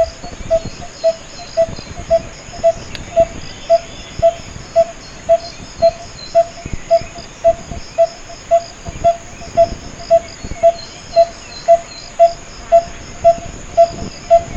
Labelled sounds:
Coppersmith Barbet (Psilopogon haemacephalus)
- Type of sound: song